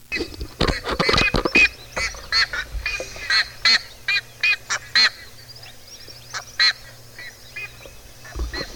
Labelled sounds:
Buff-necked Ibis (Theristicus caudatus)
- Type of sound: flight call
- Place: Venezuela Apure, Hato el Cedral, Venezuela
- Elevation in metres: 80
- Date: 1992-11-01